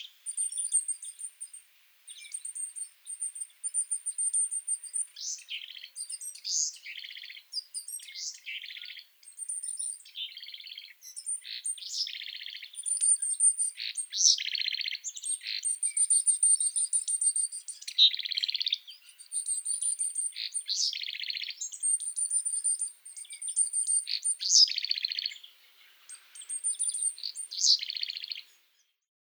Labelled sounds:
Willow Tit (Poecile montanus)